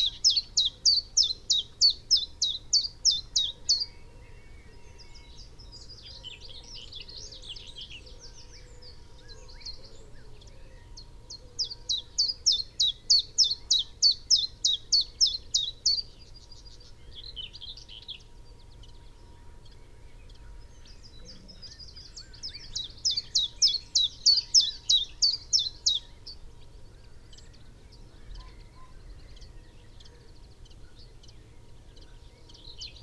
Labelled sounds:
Common Chiffchaff (Phylloscopus collybita)
- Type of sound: song